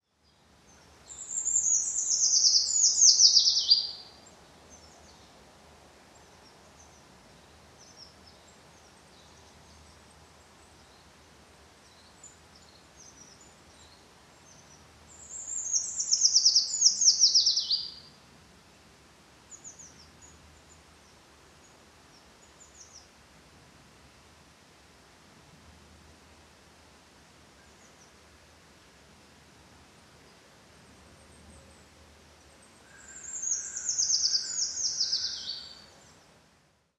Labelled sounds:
Eurasian Treecreeper (Certhia familiaris)
- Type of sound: song
- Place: Bådahällan, Umeå Municipality, Västerbotten County, Sweden
- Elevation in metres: 0
- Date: 2023-02-07 14:00